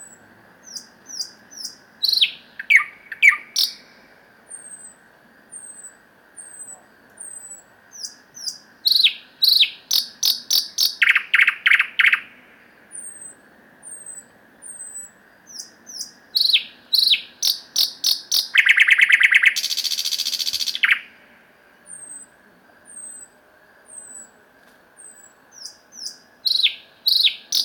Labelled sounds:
Thrush Nightingale (Luscinia luscinia)
- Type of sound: song
- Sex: male
- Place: Sint Jansteen, Waterleidingbossen, Hulst, Zeeland, Netherlands
- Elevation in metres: 0
- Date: 2021-06-08 00:30